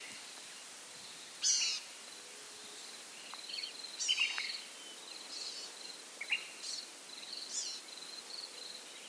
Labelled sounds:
Blue-grey Gnatcatcher (Polioptila caerulea)
- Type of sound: call
- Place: Water Canyon, Socorro County, New Mexico, United States
- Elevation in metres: 2100
- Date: 2013-07-14 5:55
- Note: Just outside Water Canyon Campground, in fairly open juniper scrub habitat. Ash-throated Flycatcher giving dawn song throughout. Shortened interval between first and second call